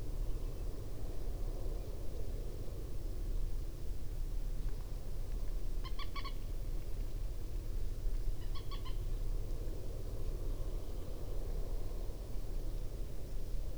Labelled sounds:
Common Moorhen (Gallinula chloropus)
- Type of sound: call